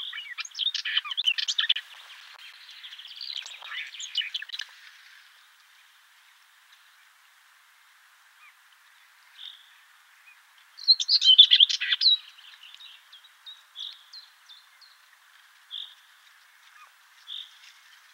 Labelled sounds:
Common Whitethroat (Curruca communis)